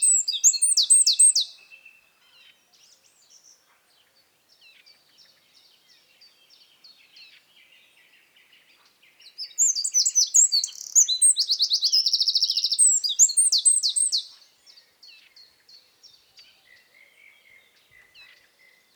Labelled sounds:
Eurasian Wren (Troglodytes troglodytes)
- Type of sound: song